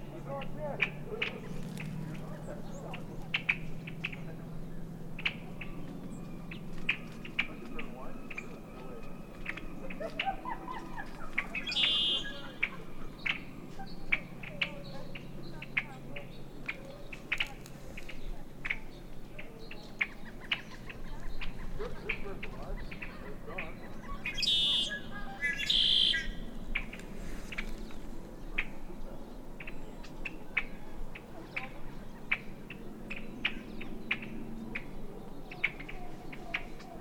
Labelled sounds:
Red-winged Blackbird (Agelaius phoeniceus)